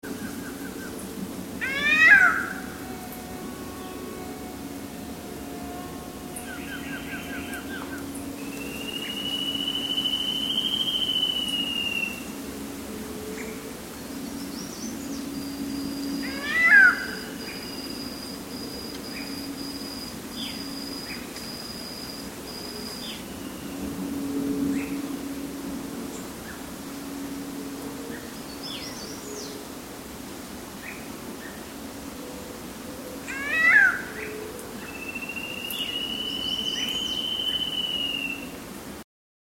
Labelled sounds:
Grey-headed Kite (Leptodon cayanensis)
- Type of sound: call
- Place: Campo Mourão, estado do Paraná., Brazil
- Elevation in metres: 500
- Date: 2016-10-01 11:00